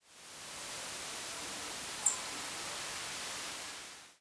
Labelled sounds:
Song Thrush (Turdus philomelos)
- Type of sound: nocturnal flight call
- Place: Urbanização Mato Santo Espírito, Tavira, Faro, Portugal
- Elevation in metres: 30
- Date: 2020-10-16 05:18